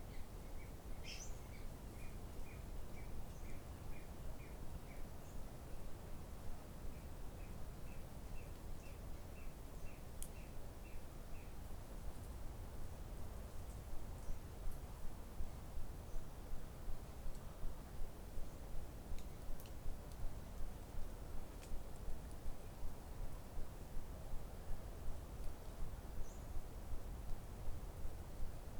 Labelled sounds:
Chatham Snipe (Coenocorypha pusilla)